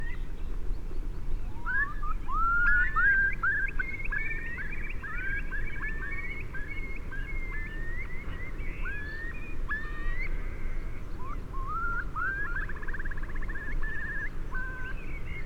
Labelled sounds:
Eurasian Curlew (Numenius arquata)
- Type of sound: alarm call, call, song
- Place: Dervaig, Argyll and Bute, United Kingdom
- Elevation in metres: 0
- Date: 2009-04-27 20:44